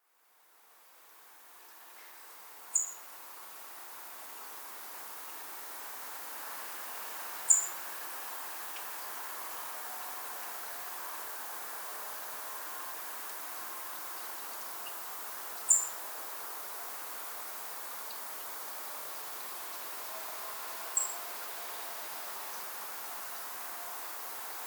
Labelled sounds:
Song Thrush (Turdus philomelos)
- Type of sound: flight call, nocturnal flight call
- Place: Arnhem, Arnhem, Gelderland, Netherlands
- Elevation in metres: 10
- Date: 2019-09-11 06:19